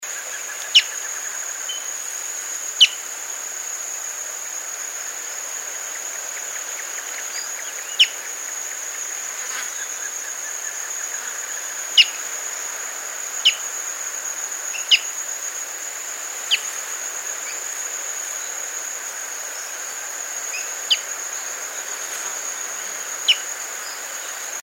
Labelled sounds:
Brazilian Tanager (Ramphocelus bresilia)
- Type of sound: call
- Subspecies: dorsalis
- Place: Cabo Frio, RJ, Brazil
- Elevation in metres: 5
- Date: 2005-04-20 07:20